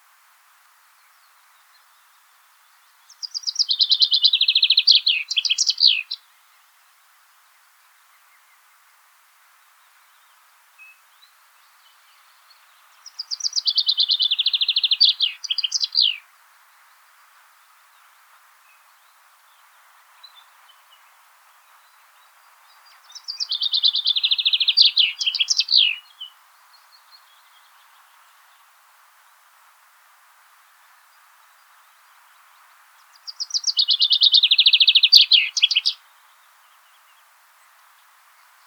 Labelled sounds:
Common Chaffinch (Fringilla coelebs)
- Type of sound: song